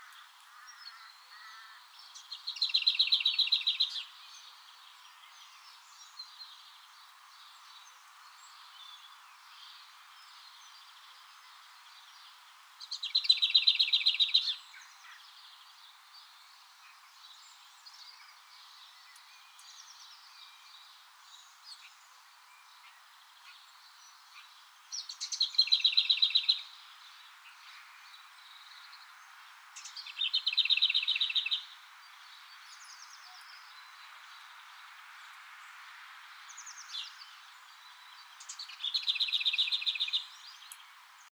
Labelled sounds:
Lesser Whitethroat (Curruca curruca)
- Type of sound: song